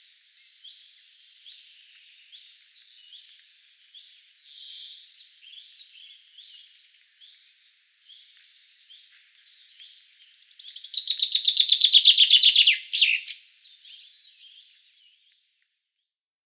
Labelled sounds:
Common Chaffinch (Fringilla coelebs)
- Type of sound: song